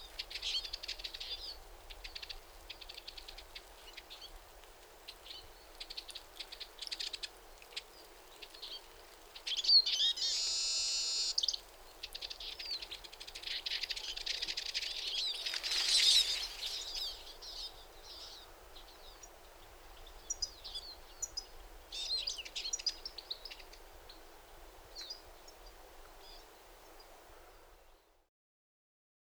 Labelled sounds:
Eurasian Siskin (Spinus spinus)